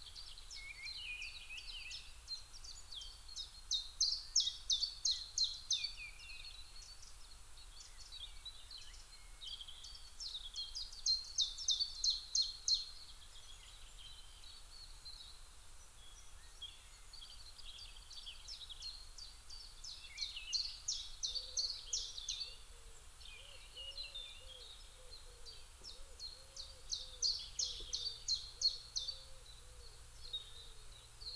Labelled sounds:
Common Chiffchaff (Phylloscopus collybita)
- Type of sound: song